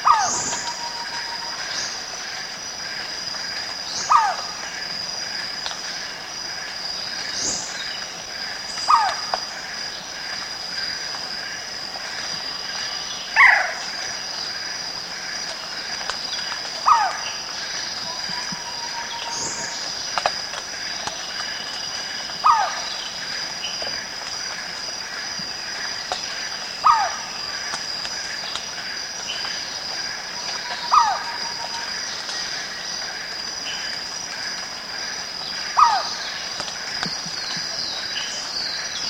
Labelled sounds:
Bornean Banded Pitta (Hydrornis schwaneri)
- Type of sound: song